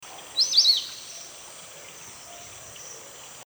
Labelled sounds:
White-faced Whistling Duck (Dendrocygna viduata)
- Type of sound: call
- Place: Djoudj NP, Saint-Louis, Senegal
- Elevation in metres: 0
- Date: 2017-11-07 07:00
- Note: The whistling call in this bit is not something I'm familiar with. Probably really easy though since I heard it a lot